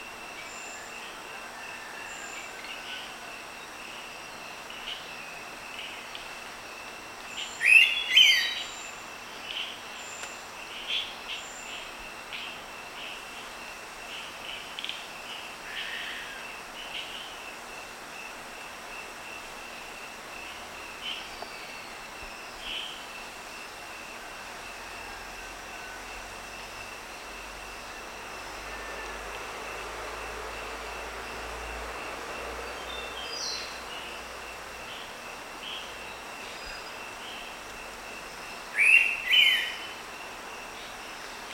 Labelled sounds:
Indian Pitta (Pitta brachyura)
- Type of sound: call, song
- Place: Kitulgala, Kegalle, Sabaragamuwa Province, Sri Lanka
- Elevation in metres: 80
- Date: 2016-12-02 05:30
- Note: same bird as XC346145